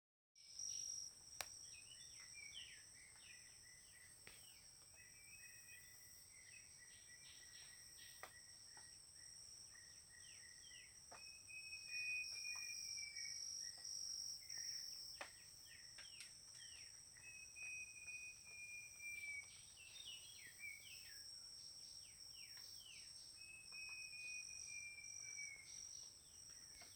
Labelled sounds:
Short-tailed Babbler (Pellorneum malaccense)
- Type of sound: song
- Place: Teluk Meranti, Kabupaten Pelalawan, Riau, Indonesia
- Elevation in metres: 30
- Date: 2020-05-20 13:00
- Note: Rain since before dawn until about 10:00. Brid seems to be active later that day